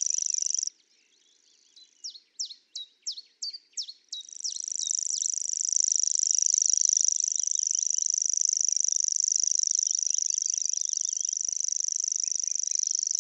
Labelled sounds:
Common Grasshopper Warbler (Locustella naevia)
- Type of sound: song